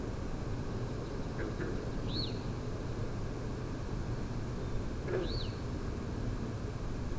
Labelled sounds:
Alder Flycatcher (Empidonax alnorum)
- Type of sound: call
- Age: adult
- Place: Township Of Cavan Monaghan (near Millbrook), Peterborough County, Ontario, Canada
- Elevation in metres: 260
- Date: 2023-06-07 04:30
- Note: Millbrook NFC station, typical "breeer" call, not considered an NFC (calling from ground instead) as this spp breeds locally and calls (breer) throughout the night but usuallly more frequent towards dawn